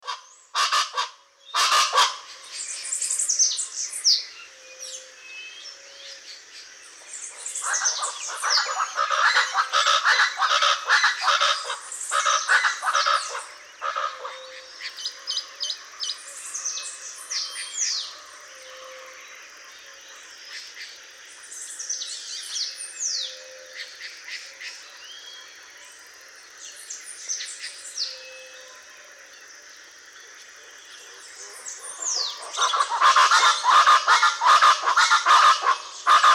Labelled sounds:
Little Chachalaca (Ortalis motmot)
- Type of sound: song
- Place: fields S of Peperpot plantation, Meerzorg, Commewijne, Suriname
- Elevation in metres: 10
- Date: 2019-08-08 06:39
- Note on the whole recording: Two birds in focus of recording, but in audible vicinity at least another two pairs present, and vocally active